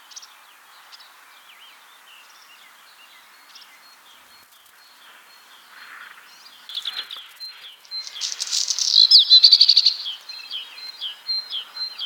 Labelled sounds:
Black Redstart (Phoenicurus ochruros)
- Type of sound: song